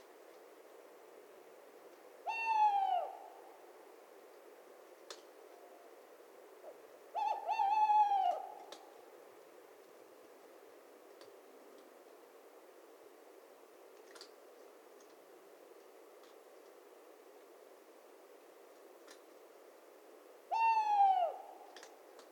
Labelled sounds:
Tawny Owl (Strix aluco)
- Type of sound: song